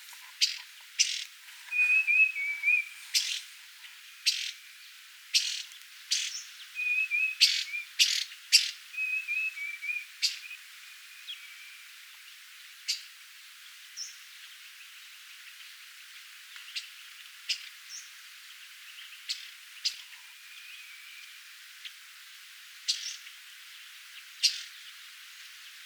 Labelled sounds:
Cachar Wedge-billed Babbler (Stachyris roberti)
- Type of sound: call, song
- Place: Mid Elevation, Mishmi Hills, Arunachal Pradesh, India
- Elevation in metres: 1900
- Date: 2024-02-07 14:30